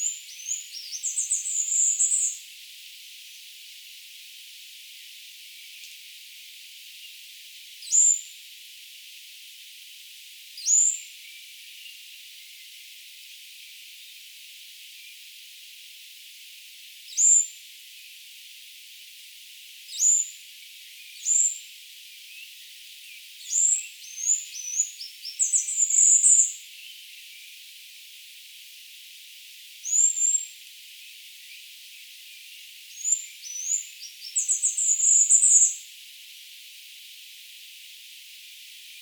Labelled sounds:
Madeira Firecrest (Regulus madeirensis)